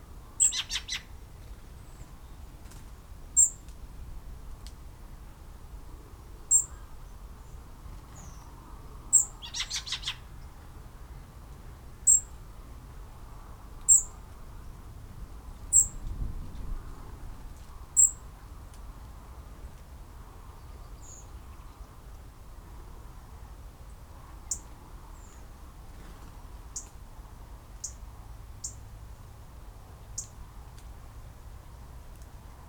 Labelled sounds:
Fieldfare (Turdus pilaris)